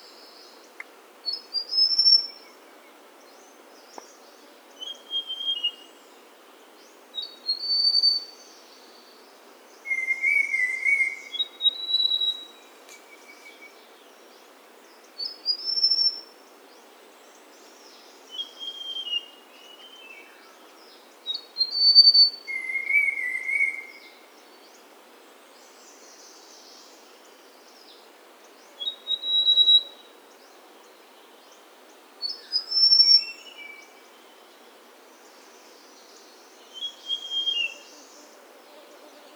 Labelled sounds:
Mountain Tailorbird (Phyllergates cucullatus)
- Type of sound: song